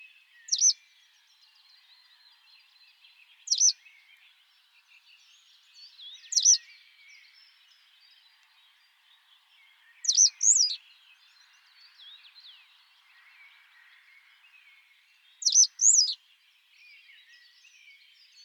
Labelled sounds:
Citrine Wagtail (Motacilla citreola)
- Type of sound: call
- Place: Stadssjön, Hedemora, Sweden
- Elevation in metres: 100
- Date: 2020-05-25 04:11